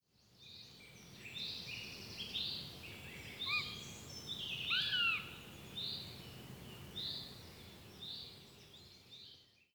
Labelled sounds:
Northern Goshawk (Accipiter gentilis)
- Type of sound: call
- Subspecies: gentilis
- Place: Naturpark Stromberg-Heuchelberg, Baden-Württemberg, Germany
- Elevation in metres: 400
- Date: 2020-05-17 09:29
- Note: Unattended recording from frequently used forest track in mixed forest. Equipment: Sony PCM-D100. Not exact location due to conservation. Under the wings of Northern Goshawk - Soundscapes